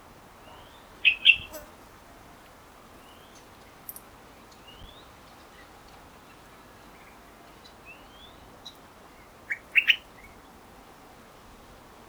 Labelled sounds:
Yellow-vented Bulbul (Pycnonotus goiavier)
- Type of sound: call
- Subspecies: jambu
- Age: adult
- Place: Yan Nawa (near Bangkok), Sathon, Krung Thep Maha Nakhon, Thailand
- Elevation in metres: 0
- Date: 2023-11-18 11:11